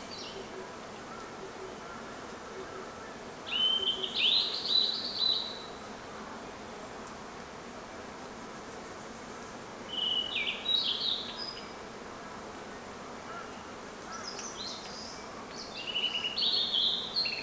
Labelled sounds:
Yellow-rumped Flycatcher (Ficedula zanthopygia)
- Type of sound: song